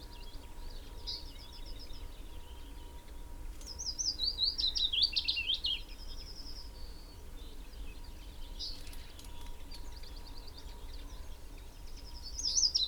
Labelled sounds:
Willow Warbler (Phylloscopus trochilus)
- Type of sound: song